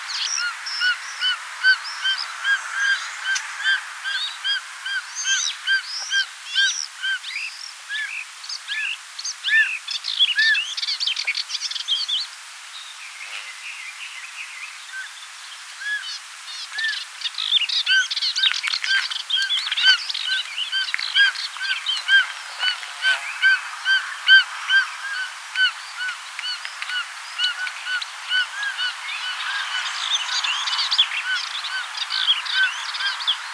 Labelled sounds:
Short-toed Snake Eagle (Circaetus gallicus)
- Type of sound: flight call
- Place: Poussan, Hérault, Occitanie, France
- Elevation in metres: 50
- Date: 2017-05-25 17:00